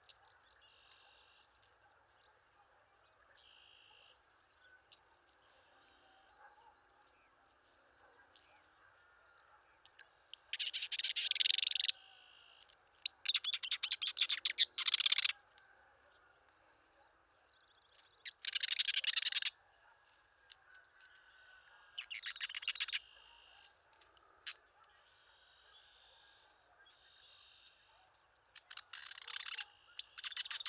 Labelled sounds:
Marsh Wren (Cistothorus palustris)
- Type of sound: song